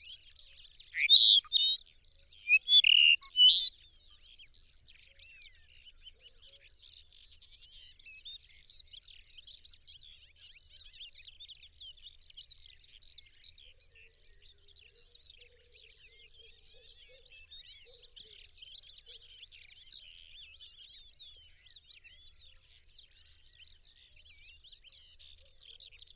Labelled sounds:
Dupont's Lark (Chersophilus duponti)
- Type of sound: song